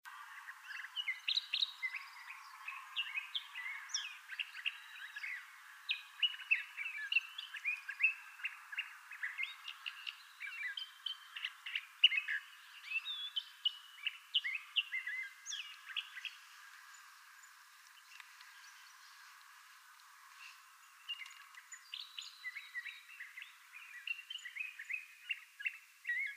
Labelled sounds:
Curve-billed Thrasher (Toxostoma curvirostre)
- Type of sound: song
- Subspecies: palmeri
- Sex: male
- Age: adult
- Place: Twin Peaks Campground, Organ Pipe Cactus N.M., Pima County, Arizona, United States
- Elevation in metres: 500
- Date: 2019-02-27 07:05
- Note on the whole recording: interval shortened at 1:34; not seen except as a shape; 6 m up on top of a saguaro cactus; several vehicles partly filtered